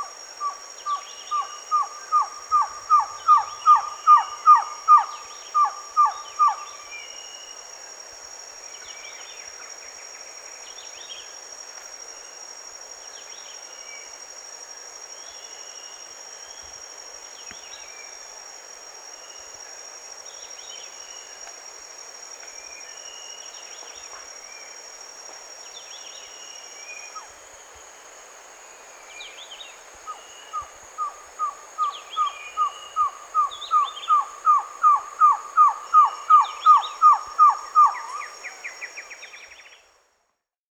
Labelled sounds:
Green-backed Trogon (Trogon viridis)
- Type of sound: song